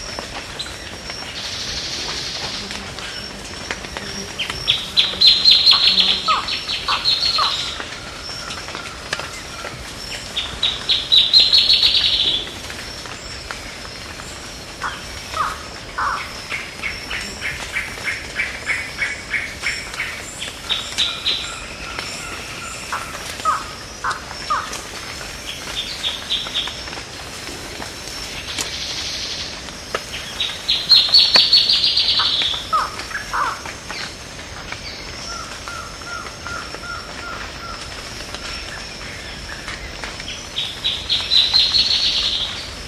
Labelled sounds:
Manu Antbird (Cercomacra manu)
- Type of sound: song